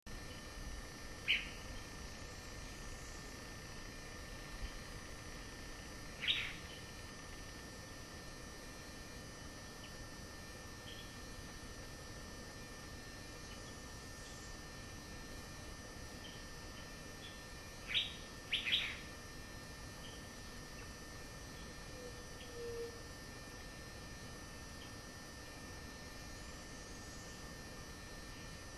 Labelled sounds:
Olivaceous Elaenia (Elaenia mesoleuca)
- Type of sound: song
- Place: Cerro Arequita, Lavalleja, Uruguay
- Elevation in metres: 60
- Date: 2007-12-01 8:40